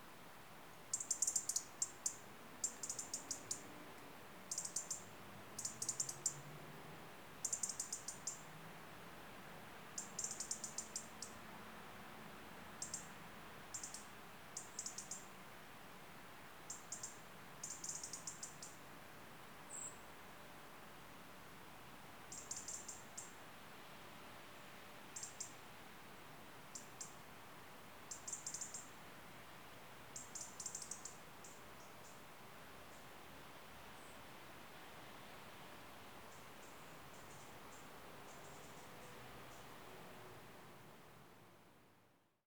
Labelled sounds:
European Robin (Erithacus rubecula)
- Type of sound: call